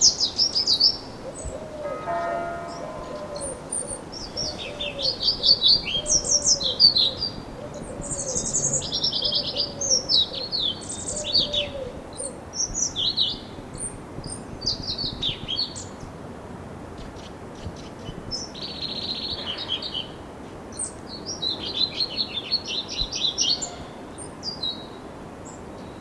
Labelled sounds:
Pallas's Leaf Warbler (Phylloscopus proregulus)
- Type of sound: song